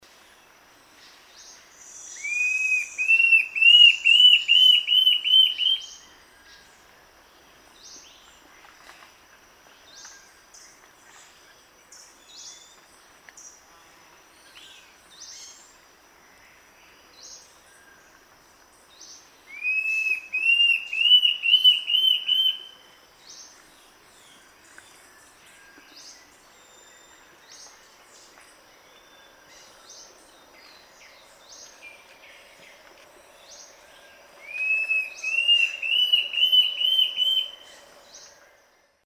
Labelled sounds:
Tufted Antshrike (Mackenziaena severa)
- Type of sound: song
- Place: Parque do Zizo, Sao Paulo state, Brazil
- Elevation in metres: 650
- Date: 2006-11-08 13:39
- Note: Edge of humid forest. In bamboo. Male